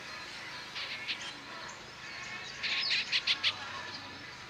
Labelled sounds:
Pied Triller (Lalage nigra)
- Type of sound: call
- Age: adult
- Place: Kampong Mantanani, Sabah, Malaysia
- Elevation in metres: 10
- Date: 2019-01-25 15:02